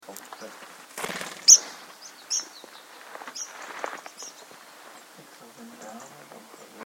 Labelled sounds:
Water Pipit (Anthus spinoletta)
- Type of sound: call
- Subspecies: coutellii
- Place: Mt. Hermon, Israel
- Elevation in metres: 1600
- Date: 2013-11-15 09:30